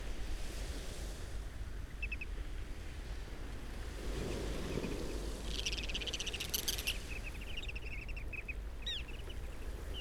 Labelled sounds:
Ruddy Turnstone (Arenaria interpres)
- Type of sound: call
- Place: Amble, Northumberland, England, United Kingdom
- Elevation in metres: 0
- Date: 2016-11-14 16:00